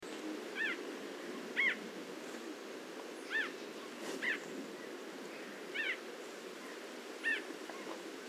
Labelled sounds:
Plain Antvireo (Dysithamnus mentalis)
- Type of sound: call
- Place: Itatiaia NP, Tres Picos trail, RJ, Brazil
- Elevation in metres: 1000
- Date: 2010-08-31 14:13